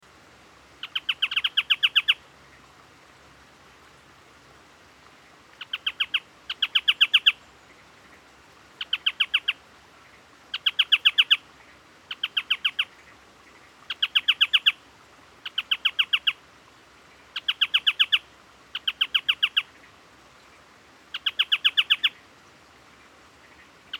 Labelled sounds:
Ochre-flanked Tapaculo (Eugralla paradoxa)
- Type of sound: song
- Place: Lago Huillinco, X Region, Chile
- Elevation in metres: 40
- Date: 2010-02-07 10:00